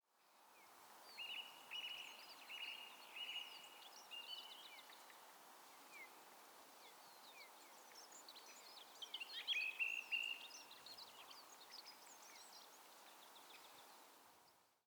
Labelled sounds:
Dunnock (Prunella modularis)
- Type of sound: song, subsong
- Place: Göfnerwald Süd, Bezirk Feldkirch, Vorarlberg, Austria
- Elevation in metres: 550
- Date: 2022-03-05 09:45